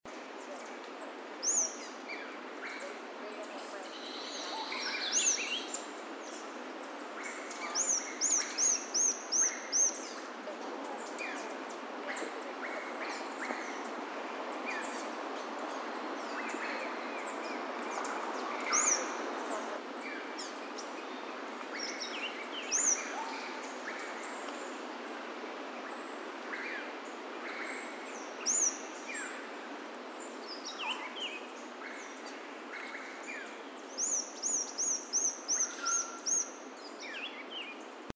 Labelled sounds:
White-fronted Tyrannulet (Phyllomyias zeledoni)
- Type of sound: song
- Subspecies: viridiceps
- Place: Rancho Grande, Parque Nacional Henri Pittier, Aragua, Venezuela
- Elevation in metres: 1000
- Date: 2008-01-29 07:35